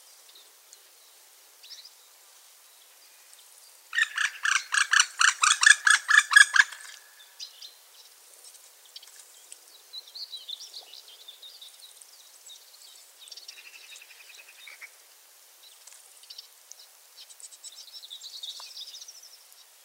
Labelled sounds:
Black Woodpecker (Dryocopus martius)
- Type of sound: call